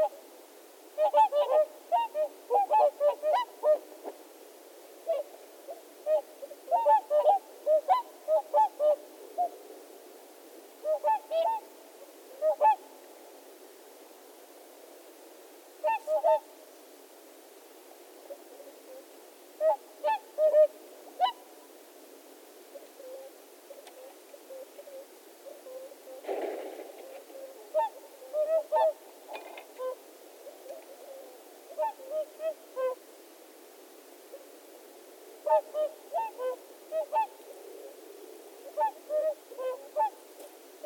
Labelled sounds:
Whooper Swan (Cygnus cygnus)